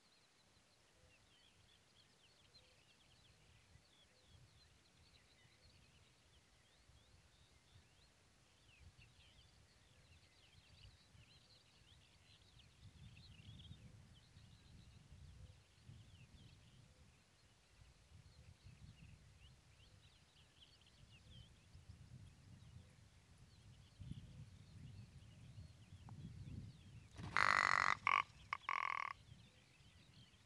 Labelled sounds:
Rock Ptarmigan (Lagopus muta)
- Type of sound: song